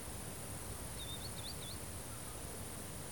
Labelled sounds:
Green Sandpiper (Tringa ochropus)
- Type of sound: nocturnal flight call
- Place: Lasseubetat, Pyrénées-Atlantiques, Nouvelle-Aquitaine, France
- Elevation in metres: 300
- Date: 2021-07-21 23:56